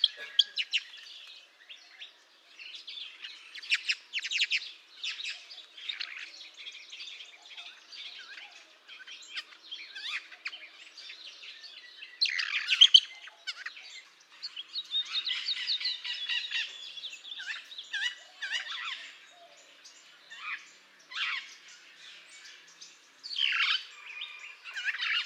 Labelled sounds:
White-fronted Amazon (Amazona albifrons)
- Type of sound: call